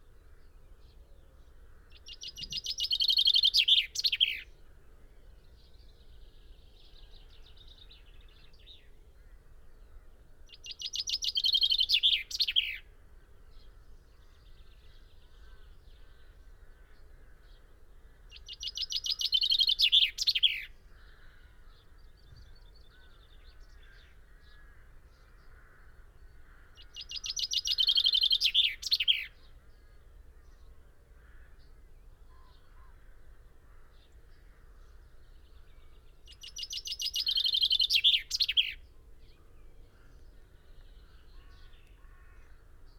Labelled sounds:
Common Chaffinch (Fringilla coelebs)
- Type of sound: song